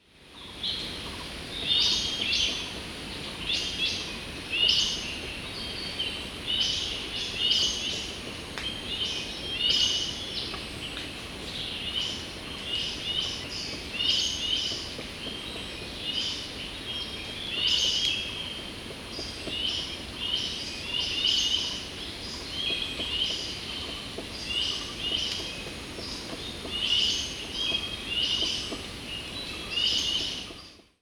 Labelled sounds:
Olive Bulbul (Iole viridescens)
- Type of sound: call
- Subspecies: viridescens
- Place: Thi Nuey Station, Thung Yai Naresuan Wildlife Sanctuary, Thailand
- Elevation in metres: 800
- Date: 2017-12-08 10:00